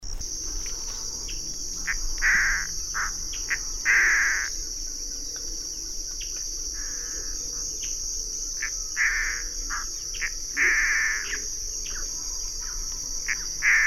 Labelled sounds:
Mato Grosso Antbird (Cercomacra melanaria)
- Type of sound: song
- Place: Pousada Araras, Pantanal, MT, Brazil
- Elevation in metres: 120
- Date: 2003-12-04 05:14